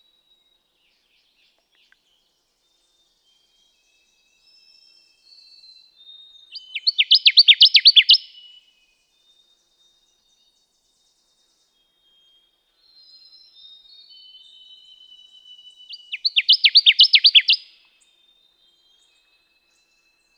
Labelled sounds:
Connecticut Warbler (Oporornis agilis)
- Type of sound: song